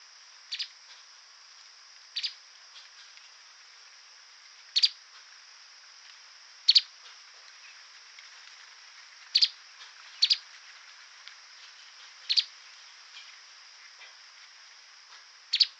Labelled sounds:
Streaked Spiderhunter (Arachnothera magna)
- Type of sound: call
- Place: Kaeng Krachan National Park, Panoenthung Campsite, Km 30-32, Phetchaburi, Thailand
- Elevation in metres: 950
- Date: 2015-02-01 15:00